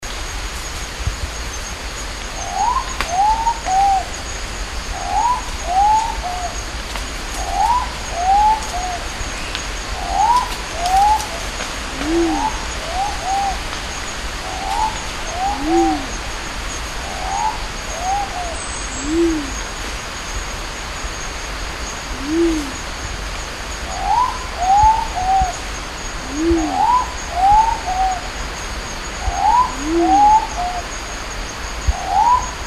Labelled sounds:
Timor Cuckoo-Dove (Macropygia magna)
- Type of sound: song
- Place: Mount Wasbila, Pantar Island, Lesser Sundas, Indonesia
- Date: 2009-09-05 00:00